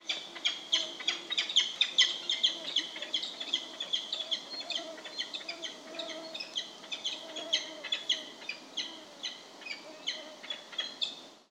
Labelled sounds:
Peregrine Falcon (Falco peregrinus)
- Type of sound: call
- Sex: female, male
- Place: Lycksele Municipality, Västerbottens län, Sweden
- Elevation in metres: 220
- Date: 2020-06-18 16:00
- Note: Recorded during regional survey of Peregrine nesting sites. Locality undisclosed